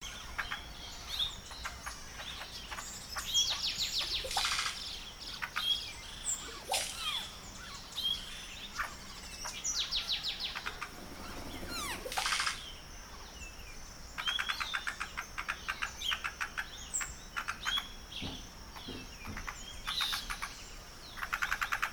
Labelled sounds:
Chestnut-headed Oropendola (Psarocolius wagleri)
- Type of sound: song
- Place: El Valle de Antón, Coclé Province, Panama
- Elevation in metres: 600
- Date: 2017-05-19 06:25